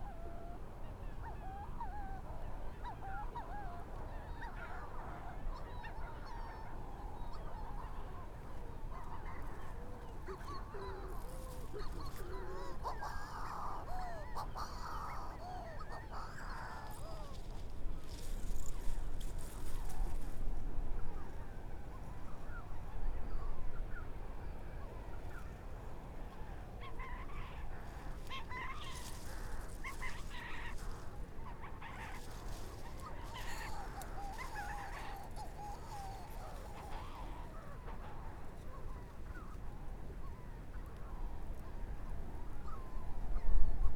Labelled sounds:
Manx Shearwater (Puffinus puffinus)
- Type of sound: call